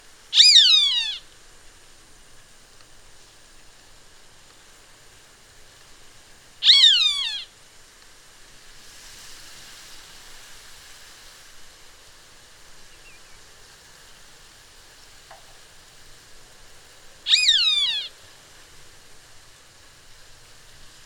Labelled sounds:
Roadside Hawk (Rupornis magnirostris)
- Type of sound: song, wind
- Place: Minatitlan, refineria de SAnta Alejandrina, Veracruz, Mexico
- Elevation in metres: 40
- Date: 2019-02-08 10:30